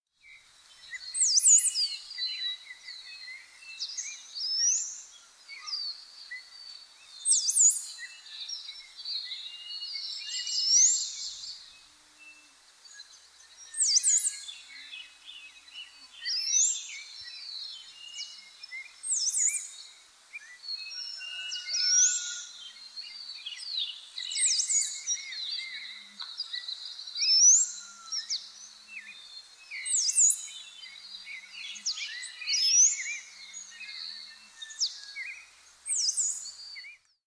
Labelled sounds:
Grey-winged Inca Finch (Incaspiza ortizi)
- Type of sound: song
- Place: El Limon 2, Cajamarca, Peru
- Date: 2008-01-08 09:50
- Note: ID certainty 100%. (Archiv. tape 527 side A track 145 seq. A)